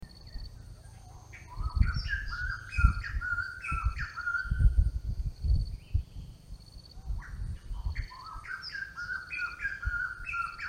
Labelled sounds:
White-crested Laughingthrush (Garrulax leucolophus)
- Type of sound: call
- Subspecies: diardi
- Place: Khao Yai National Park, Nakhon Ratchasima, Thailand
- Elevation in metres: 750
- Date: 2018-07-15 07:53